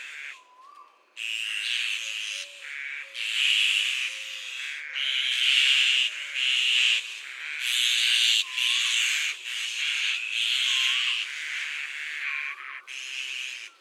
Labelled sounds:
Azure-winged Magpie (Cyanopica cyanus)